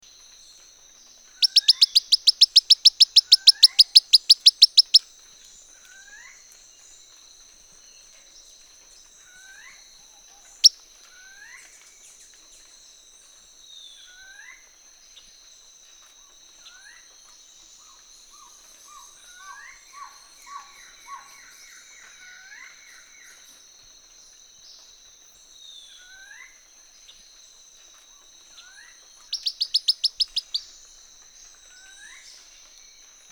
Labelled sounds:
Northern Tufted Flycatcher (Mitrephanes phaeocercus)
- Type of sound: call
- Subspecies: berlepschi
- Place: La Union Road, 6.5 km NW of Alto Tambo, Esmeraldas, Ecuador
- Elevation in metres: 680
- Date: 2011-07-31 06:30